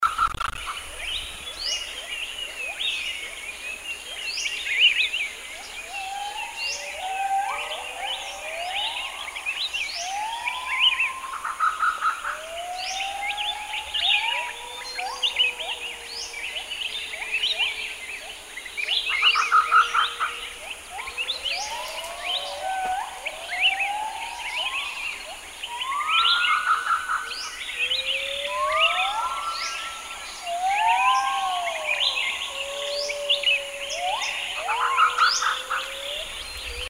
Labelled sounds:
Grey Peacock-Pheasant (Polyplectron bicalcaratum)
- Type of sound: call
- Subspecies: bicalcaratum
- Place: Kaeng Krachan National Park, KM 26-29, Phetchaburi, Thailand
- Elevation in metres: 700
- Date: 2012-01-25
- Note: This was sung in responce to XC94100. White-handed Gibbons singing too